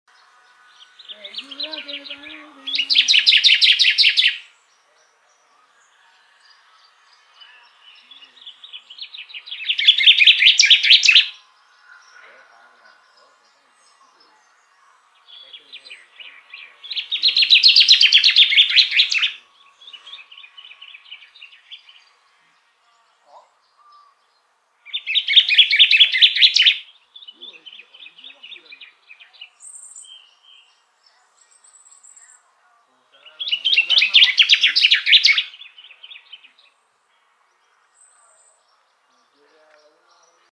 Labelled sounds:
Common Chaffinch (Fringilla coelebs)
- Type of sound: song
- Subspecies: canariensis
- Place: Aguamansa, Tenerife, Canary Islands, Spain
- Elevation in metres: 1200
- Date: 2010-03-08 11:49
- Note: Songs of two corresponding males